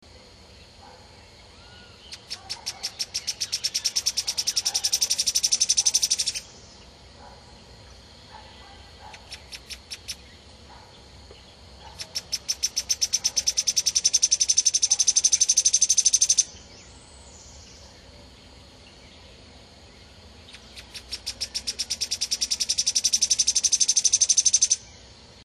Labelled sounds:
Sharp-tailed Streamcreeper (Lochmias nematura)
- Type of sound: song
- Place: Minas, Uruguay
- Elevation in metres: 00
- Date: 2006-11-22 7:35